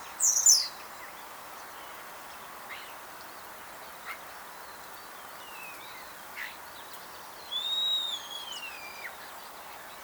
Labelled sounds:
Common Starling (Sturnus vulgaris)